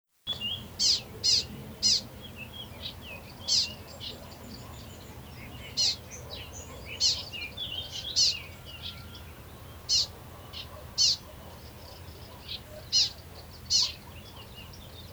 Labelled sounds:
Common Waxbill (Estrilda astrild)
- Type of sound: call
- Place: Monte Redondo, Leiria, Leiria, Portugal
- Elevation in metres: 0
- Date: 2018-07-28 06:30